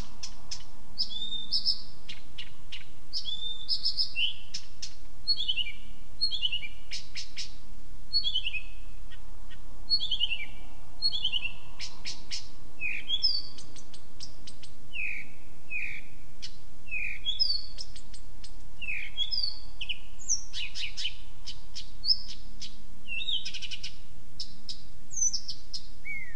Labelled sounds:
Blyth's Reed Warbler (Acrocephalus dumetorum)
- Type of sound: song